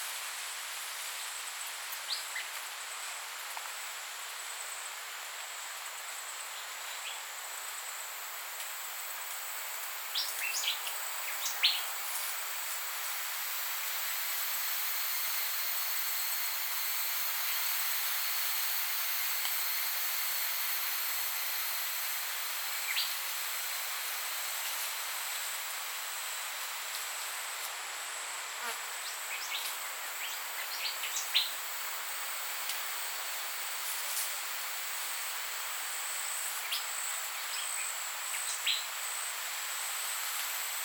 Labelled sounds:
Melanesian Whistler (Pachycephala chlorura)
- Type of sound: song